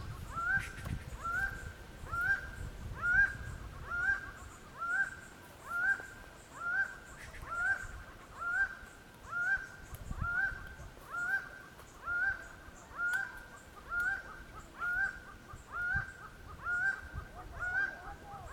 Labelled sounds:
Laughing Falcon (Herpetotheres cachinnans)